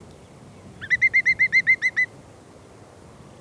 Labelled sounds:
Eurasian Whimbrel (Numenius phaeopus)
- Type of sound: flight call
- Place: Duart, Isle of Mull, Argyll and Bute Council, Scotland, United Kingdom
- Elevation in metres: 10
- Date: 1986-05-11 12:30